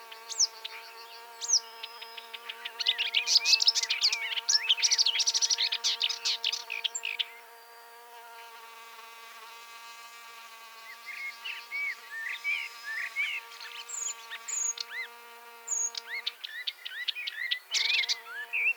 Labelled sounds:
Marsh Warbler (Acrocephalus palustris)